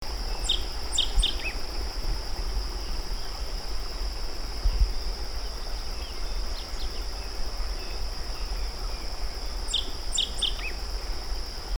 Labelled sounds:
Rusty Sparrow (Aimophila rufescens)
- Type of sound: song
- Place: Guatemala Guaxac mountain, Alta Verapaz, Guatemala
- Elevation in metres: 1200
- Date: 2001-09-22